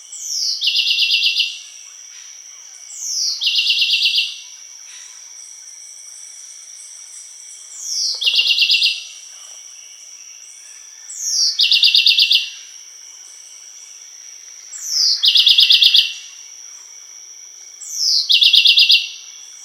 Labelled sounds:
White-breasted Wood Wren (Henicorhina leucosticta)
- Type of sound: song